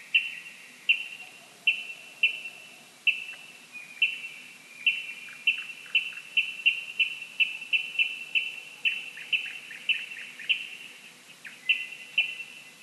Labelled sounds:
Water Rail (Rallus aquaticus)
- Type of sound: song